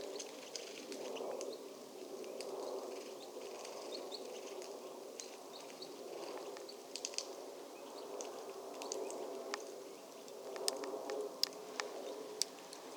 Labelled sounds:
Red Crossbill (Loxia curvirostra)